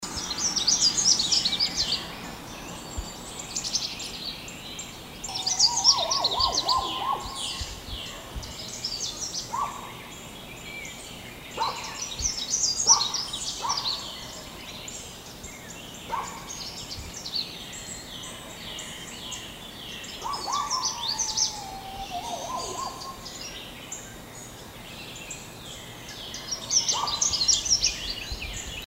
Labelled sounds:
Canada Warbler (Cardellina canadensis)
- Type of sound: song
- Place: Knoxville, Tennessee, United States
- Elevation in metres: 100
- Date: 2012-05-09